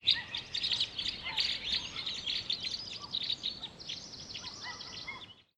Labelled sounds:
Red Crossbill (Loxia curvirostra)
- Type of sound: flight call
- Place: Älgnäs, Skellefteå Municipality, Västerbottens län, Sweden
- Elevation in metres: 20
- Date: 2020-05-14 05:00